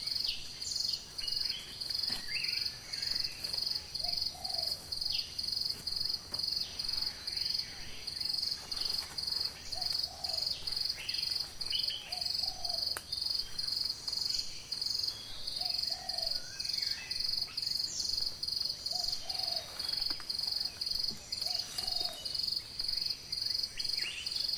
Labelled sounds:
Black-crested Bulbul (Rubigula flaviventris)
- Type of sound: song